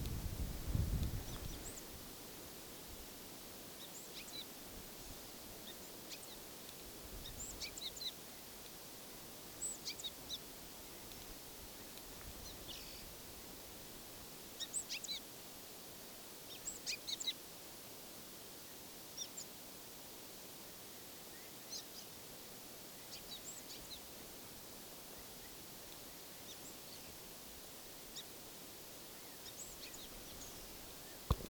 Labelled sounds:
Blue-grey Gnatcatcher (Polioptila caerulea)